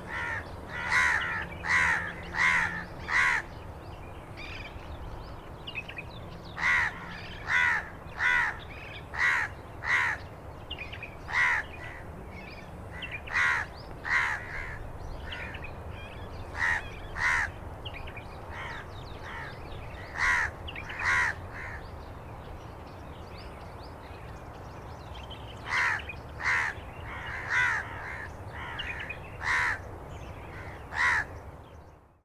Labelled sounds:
House Crow (Corvus splendens)
- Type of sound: call